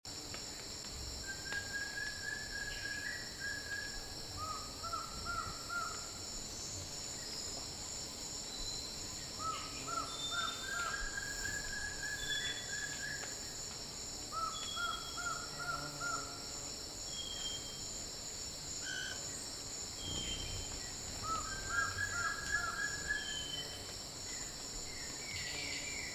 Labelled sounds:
Wing-barred Piprites (Piprites chloris)
- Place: PNN Chiribiquete, cuñaré, Colombia
- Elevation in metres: 350
- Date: 2000-01-11